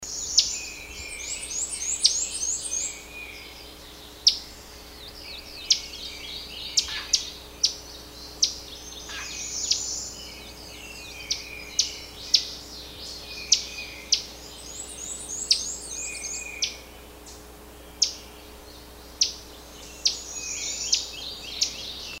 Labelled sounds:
Kentucky Warbler (Geothlypis formosa)
- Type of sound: call
- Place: Cross Mountain, Norris, Tenessee, United States
- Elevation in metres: 800
- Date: 2013-05-22 09:00
- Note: Possibly in response to the bird singing in the background which was recorded in XC135622